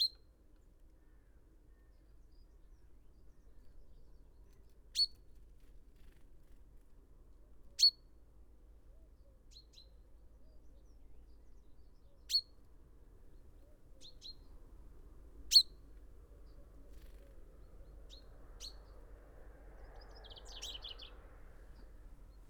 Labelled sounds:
Common Chaffinch (Fringilla coelebs)
- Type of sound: call
- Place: Ryedale District (near Helperthorpe), North Yorkshire, England, United Kingdom
- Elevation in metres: 80
- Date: 2018-02-26 06:08